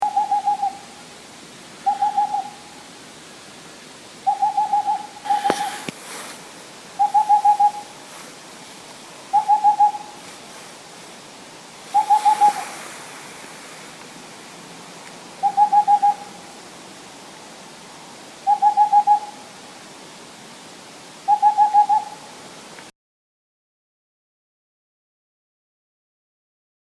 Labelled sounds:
Boreal Owl (Aegolius funereus)
- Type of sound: song
- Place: Ordino, Ordino, Andorra
- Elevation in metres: 1800
- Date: 2017-03-16 22:30